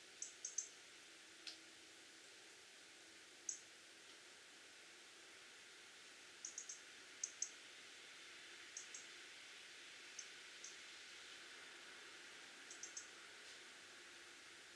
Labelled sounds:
European Robin (Erithacus rubecula)
- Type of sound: call